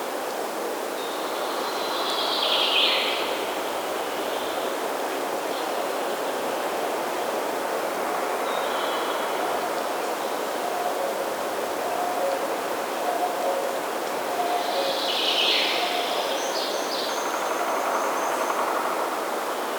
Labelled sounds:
Eurasian Three-toed Woodpecker (Picoides tridactylus)
- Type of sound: drumming